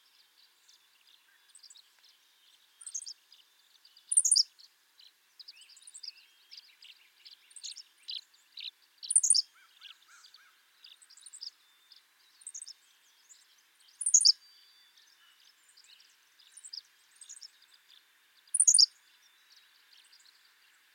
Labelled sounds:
Henslow's Sparrow (Centronyx henslowii)
- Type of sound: song